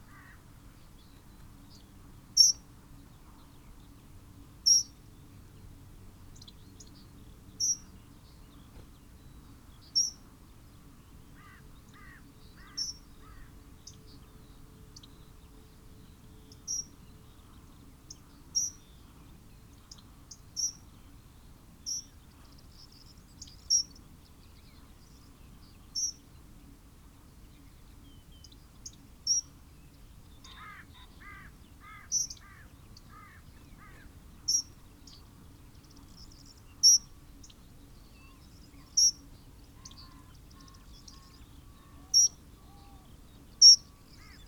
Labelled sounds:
Dunnock (Prunella modularis)
- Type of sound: call
- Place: Ryedale District (near West Lutton), North Yorkshire, England, United Kingdom
- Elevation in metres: 100
- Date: 2017-03-06 07:35
- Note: Dunnock call ... not filtered ... open lavalier mics clipped to hedgerow ... background noise